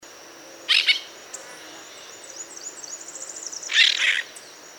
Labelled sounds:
Peach-fronted Parakeet (Eupsittula aurea)
- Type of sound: call
- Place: Reserva Natural da Vale do Rio Doce, ES, Brazil
- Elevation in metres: 40
- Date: 2004-03-13 07:05